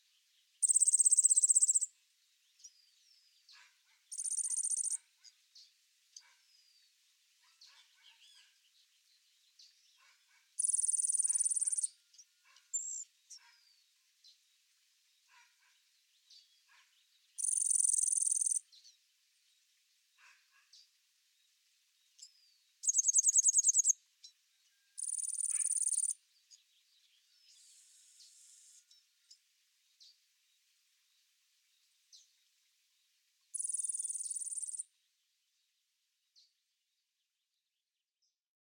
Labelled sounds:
Yellow-faced Grassquit (Tiaris olivaceus)
- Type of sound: song